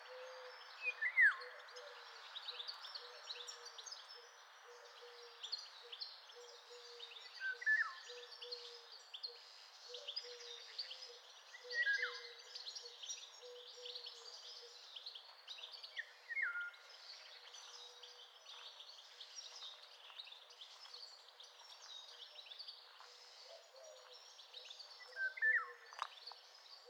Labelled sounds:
Eurasian Golden Oriole (Oriolus oriolus)
- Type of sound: song
- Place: Bernalda, Provincia di Matera, Basilicata, Italy
- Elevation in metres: 10
- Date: 2017-07-11 05:30
- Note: Lots of goldfinches in the background